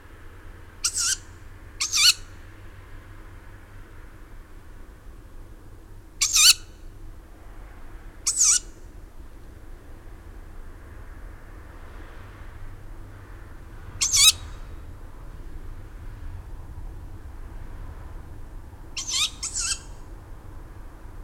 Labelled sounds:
Tawny Owl (Strix aluco)
- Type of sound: begging call